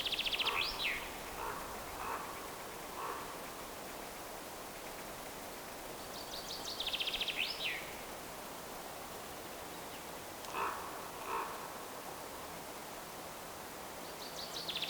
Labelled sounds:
Northern Raven (Corvus corax)